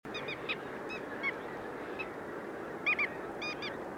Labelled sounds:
Bar-tailed Godwit (Limosa lapponica)
- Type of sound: call, flight call
- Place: Inbhir Èireann, Moreibh, Scotland, United Kingdom
- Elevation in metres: 0
- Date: 2020-09-25 13:00
- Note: Flying over feeding area